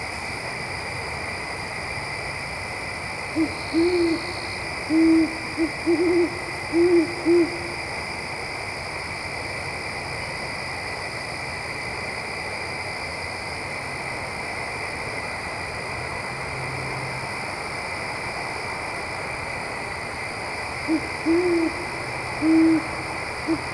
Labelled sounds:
Great Horned Owl (Bubo virginianus)
- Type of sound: call
- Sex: female, male
- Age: adult
- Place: Kletzsch Park lower bottom land trails .and mixed forest, River Hills, Milwaukee County, Wisconsin, United States
- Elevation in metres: 190
- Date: 2019-09-08 21:04
- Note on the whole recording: Second growth of mostly box elder, dead ash, cottonwood, buckthorn deciduous forest bottom land beside river within parkland in twilight. Great horned owl pair dueting in canopy. Owls at elevation of 19 meters in ash snag, 30 meters from river. Equipment: SONY ICD-AX412. Recordist trimmed and edited using Audacity